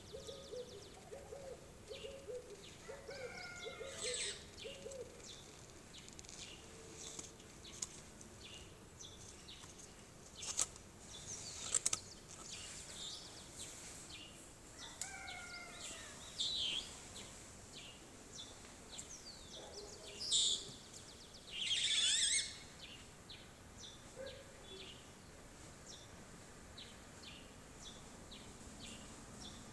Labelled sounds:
Senegal Parrot (Poicephalus senegalus)
- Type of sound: call